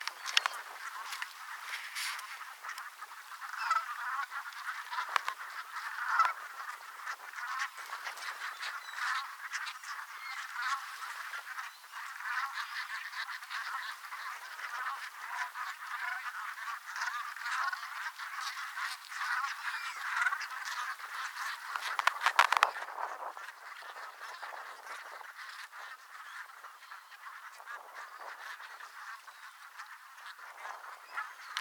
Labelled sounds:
Brant Goose (Branta bernicla)
- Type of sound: call
- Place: South Amboy, Middlesex County, New Jersey, United States
- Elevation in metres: 0
- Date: 2016-12-31 10:00